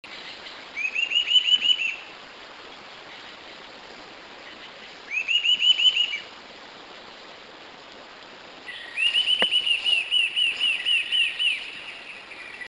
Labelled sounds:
Sibilant Sirystes (Sirystes sibilator)
- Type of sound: song
- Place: Sao Jose dos Campos, state of Sao Paulo, Brazil
- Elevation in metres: 800
- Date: 2006-08-21
- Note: Montane forest with large stands of bamboo in the understory